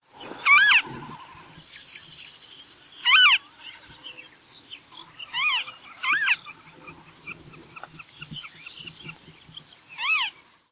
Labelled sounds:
Western Marsh Harrier (Circus aeruginosus)
- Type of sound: call
- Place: Ławki Swamp, Biebrza National Park, Podlaskie Voivodeship, Poland
- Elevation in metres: 100
- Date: 2011-05-26 07:00